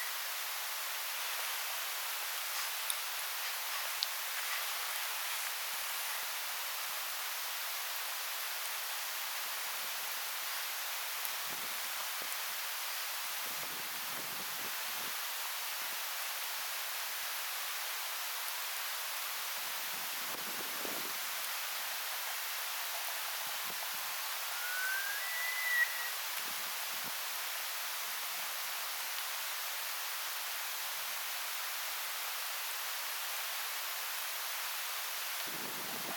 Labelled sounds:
Himalayan Snowcock (Tetraogallus himalayensis)
- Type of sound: call